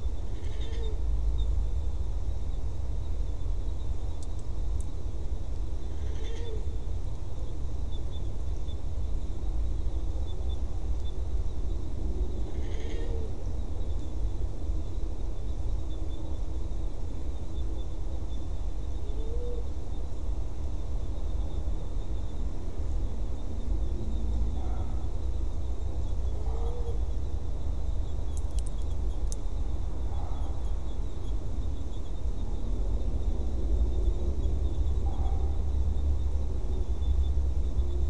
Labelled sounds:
Powerful Owl (Ninox strenua)
- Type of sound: call